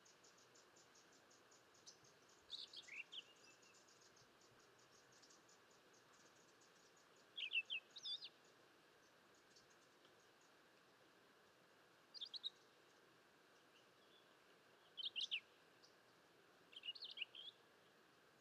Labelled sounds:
Townsend's Solitaire (Myadestes townsendi)